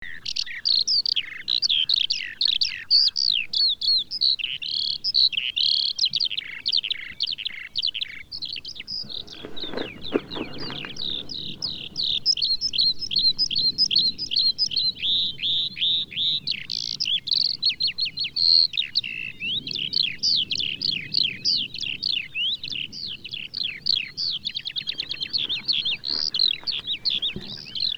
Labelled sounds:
Eurasian Skylark (Alauda arvensis)
- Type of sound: song
- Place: Tierra de Sepúlveda (near Villar de Sobrepeña), Segovia, Castile and León, Spain
- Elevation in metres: 1000
- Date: 2012-04-04 09:30